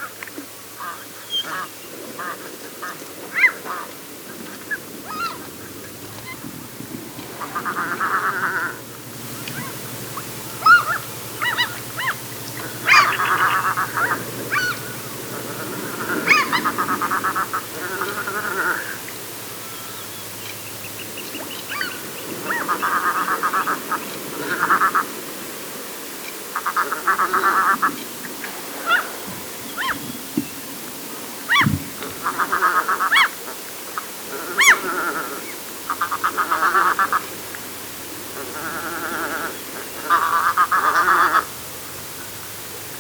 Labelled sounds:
Pink-footed Goose (Anser brachyrhynchus)